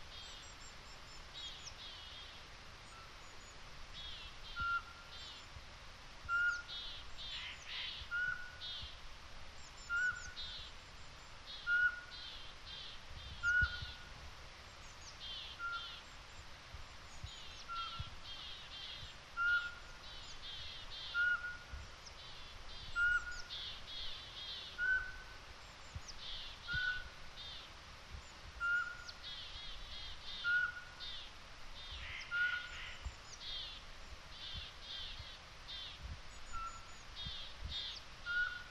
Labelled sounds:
Eurasian Pygmy Owl (Glaucidium passerinum)
- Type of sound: song